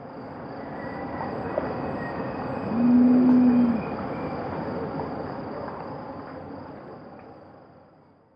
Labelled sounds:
White-crested Tiger Heron (Tigriornis leucolopha)
- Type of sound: song
- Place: Dassilam Serere, Fatick, Senegal
- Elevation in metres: 5
- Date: 2019-12-25 06:50
- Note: Single note of a fairly distant bird singing pre-dawn. Seen in the area later on same day. Probably one of the two birds heard singing the following morning in same area (longer recordings: XC513666 and XC513668)